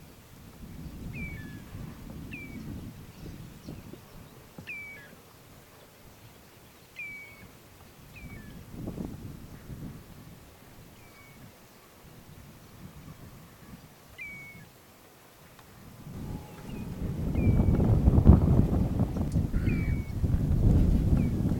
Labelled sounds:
Common Redshank (Tringa totanus)
- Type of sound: call
- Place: Arrondissement de Château-Gontier (near Maisoncelles-du-Maine), Mayenne, Pays de la Loire, France
- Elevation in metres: 100
- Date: 2021-07-24 16:30